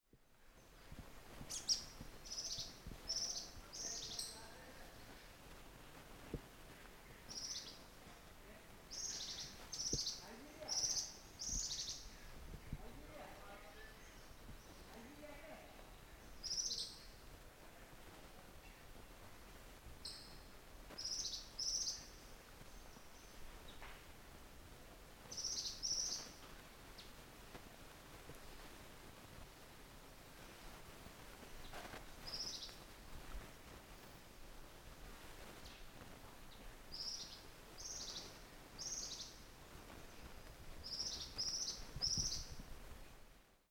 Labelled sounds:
Bar-winged Flycatcher-shrike (Hemipus picatus)
- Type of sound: call
- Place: Udawalawa National Park, Sri Lanka
- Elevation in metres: 100
- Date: 2018-12-18 14:00
- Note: Small group calling from canopy of riparian forest